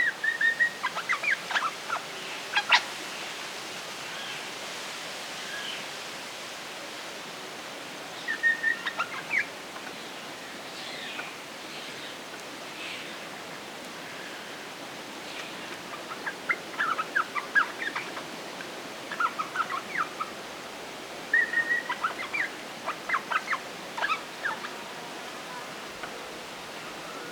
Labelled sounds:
Pale-headed Rosella (Platycercus adscitus)
- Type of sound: song